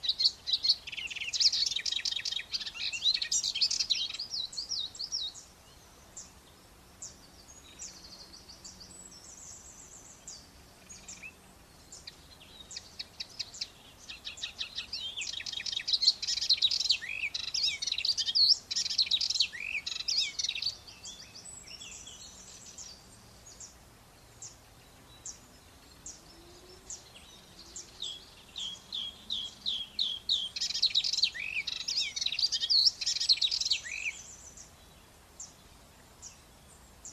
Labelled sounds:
Melodious Warbler (Hippolais polyglotta)